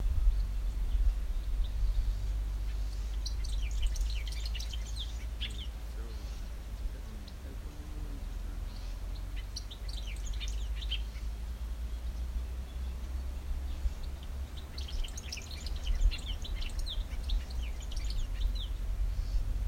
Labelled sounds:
Elegant Euphonia (Chlorophonia elegantissima)
- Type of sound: song
- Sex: male
- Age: adult
- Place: NE slope Volcan de Nieve on Floripondio Rd, Jalisco, Mexico
- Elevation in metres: 2400
- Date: 2019-02-21 09:30
- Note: Recorded with Voice Memos on iPhone7, normalized to -3dB and converted to mp3. Beginning and end trimmed to remove noises by the recordist but otherwise no modifications